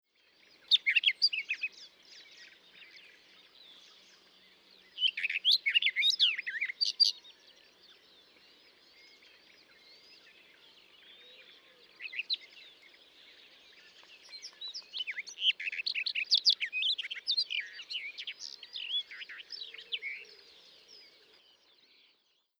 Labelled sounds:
Barred Warbler (Curruca nisoria)
- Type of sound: song
- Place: Parboäng, Öland, Sweden
- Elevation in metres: 0
- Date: 2018-05-29 05:46